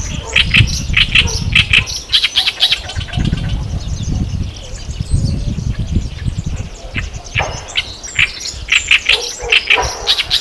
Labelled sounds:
Oriental Reed Warbler (Acrocephalus orientalis)
- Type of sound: song